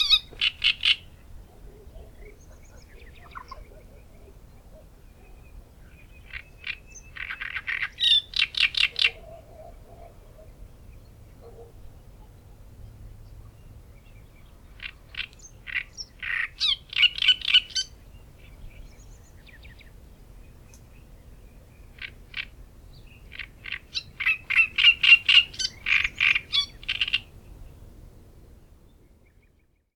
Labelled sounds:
Great Reed Warbler (Acrocephalus arundinaceus)
- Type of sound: song